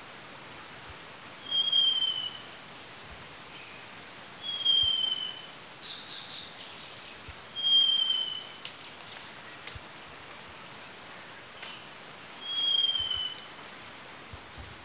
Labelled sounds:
Tawny-crowned Greenlet (Tunchiornis ochraceiceps)